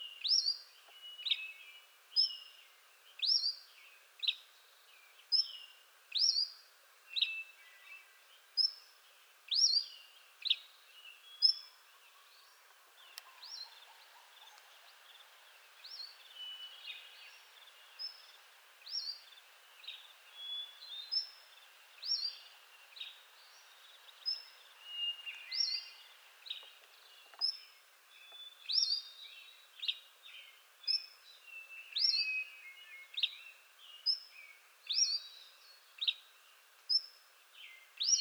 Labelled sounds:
Cordilleran Flycatcher (Empidonax occidentalis)
- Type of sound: dawn song